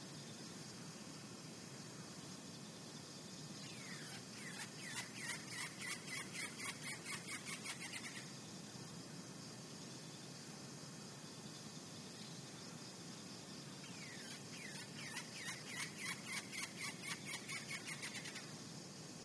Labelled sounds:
Common Paradise Kingfisher (Tanysiptera galatea)
- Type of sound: song